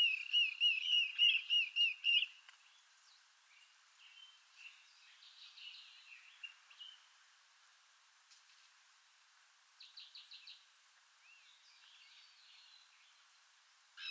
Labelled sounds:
Dusky-capped Flycatcher (Myiarchus tuberculifer)